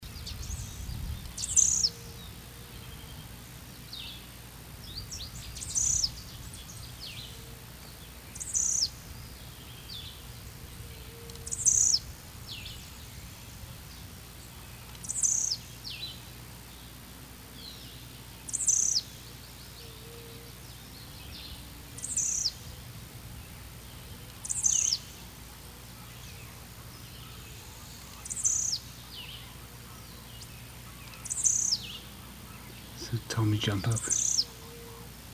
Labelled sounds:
Blue-black Grassquit (Volatinia jacarina)
- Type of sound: song
- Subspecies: peruviensis
- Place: Esmeraldas: 11 km WSW Same, Ecuador
- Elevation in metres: 60
- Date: 2012-02-11